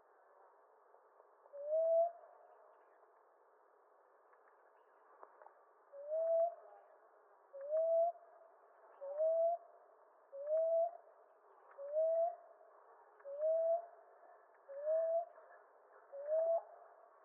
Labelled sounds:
Common Ground Dove (Columbina passerina)
- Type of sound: song